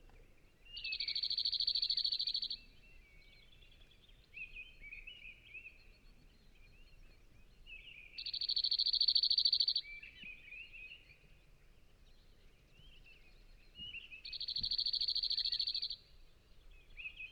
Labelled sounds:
Cirl Bunting (Emberiza cirlus)